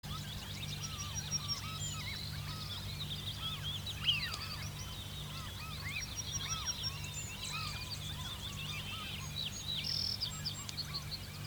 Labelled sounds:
Eurasian Wigeon (Mareca penelope)
- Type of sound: call
- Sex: male
- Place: Zapolyarnyy rayon, Nenetskiy, Russian Federation
- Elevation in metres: 0
- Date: 2017-06-22 22:30